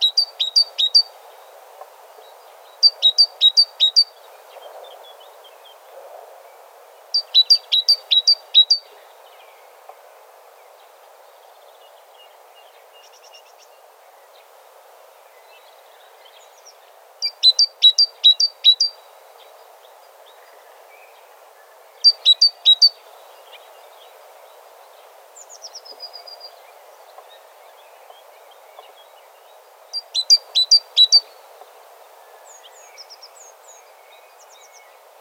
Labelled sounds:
Great Tit (Parus major)
- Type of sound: song